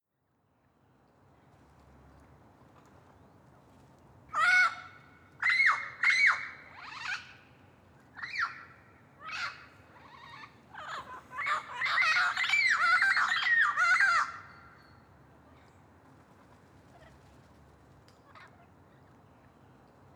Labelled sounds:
Yellow-headed Amazon (Amazona oratrix)
- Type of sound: begging call, call
- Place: Stuttgart, Baden-Württemberg, Germany
- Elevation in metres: 220
- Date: 2018-11-25 09:42
- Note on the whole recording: Finally it's foraging time... 10-15 Yellow-headed Amazons are perched on a hornbeam, cracking seeds. The youngest juvenile, offspring of Tom & Blaubäckchen and early bird at the night roost, can be heard begging. No more playful squabbeling this time, priority is food. Not exact location. Cut 1 of 4 (this one is from a distance, the others are closer). High-pass filter 75 Hz 48 dB. Guide: Bianca Hahn. "Swabian" Yellow-headed Amazon (Amazona oratrix) in Stuttgart / Germany